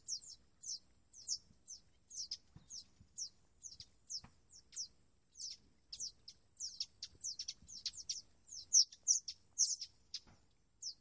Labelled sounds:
Black-headed Weaver (Ploceus melanocephalus)